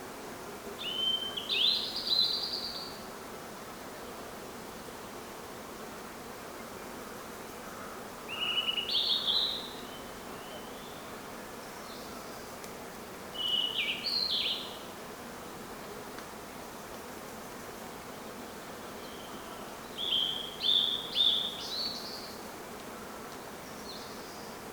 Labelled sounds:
Yellow-rumped Flycatcher (Ficedula zanthopygia)
- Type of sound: song